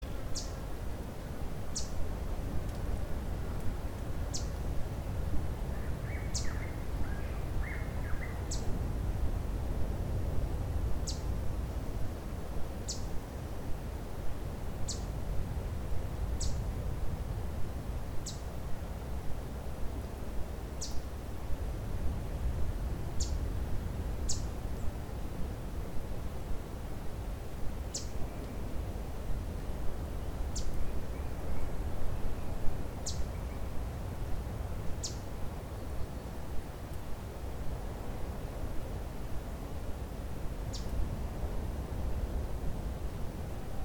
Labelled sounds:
American Yellow Warbler (Setophaga aestiva)
- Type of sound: call
- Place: Santa Rosa NP, Guanacaste, Costa Rica
- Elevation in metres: 130
- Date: 2017-01-22 06:30